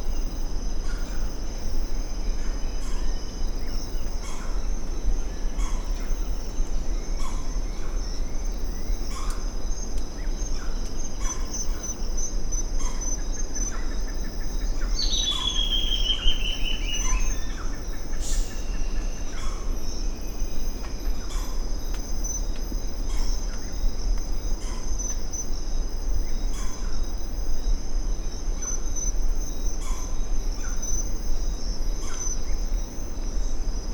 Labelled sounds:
Stresemann's Bristlefront (Merulaxis stresemanni)
- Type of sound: call